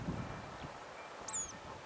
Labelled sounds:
Red-throated Pipit (Anthus cervinus)
- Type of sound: call, flight call
- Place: Arrondissement de Cherbourg (near Vicq-sur-Mer), Manche, Normandy, France
- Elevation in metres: 0
- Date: 2022-11-20 12:00